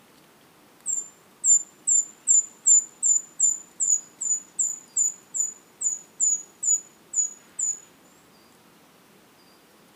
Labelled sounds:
Eurasian Treecreeper (Certhia familiaris)
- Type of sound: call
- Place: La Jacetania, Huesca, Aragón, Spain
- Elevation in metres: 1300
- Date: 2020-07-29 10:30